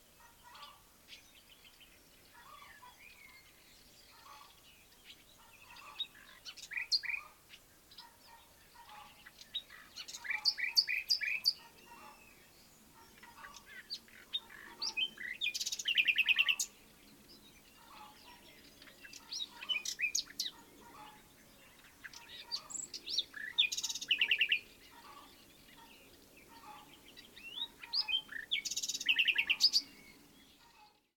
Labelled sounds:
Common Nightingale (Luscinia megarhynchos)
- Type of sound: song